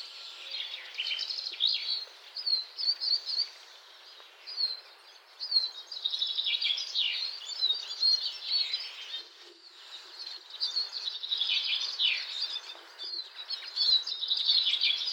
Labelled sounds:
Eurasian Siskin (Spinus spinus)